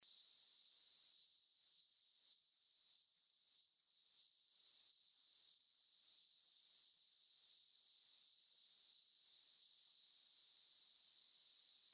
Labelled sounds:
Eurasian Treecreeper (Certhia familiaris)
- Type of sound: call
- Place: Siebentischwald, Augsburg, Bavarian Swabia, Bavaria, Germany
- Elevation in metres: 500
- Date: 2015-10-30 15:00
- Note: "conflict call" -- in mixed forest; near two little creeks -- sound was trapped